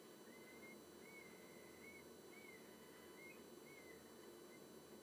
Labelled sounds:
Eurasian Stone-curlew (Burhinus oedicnemus)
- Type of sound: nocturnal flight call
- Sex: male
- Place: Gap, Hautes-Alpes, Provence-Alpes-Côte d'Azur, France
- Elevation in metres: 750
- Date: 2020-04-15 01:30